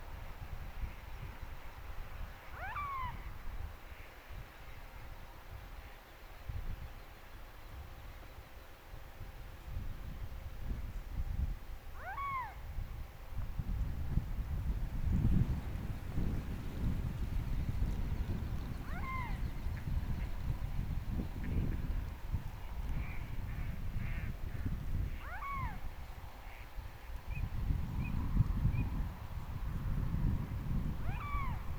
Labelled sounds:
Mute Swan (Cygnus olor)
- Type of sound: call
- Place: Gmina Poniec (near Rokosowo), gostyński, wielkopolskie, Poland
- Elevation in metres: 90
- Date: 2020-01-04 10:50